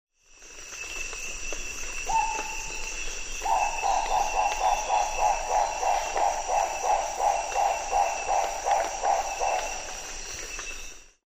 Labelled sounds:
Yellow-billed Turaco (Tauraco macrorhynchus)
- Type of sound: song
- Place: Ankasa NR, Ghana
- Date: 2022-03-27 06:00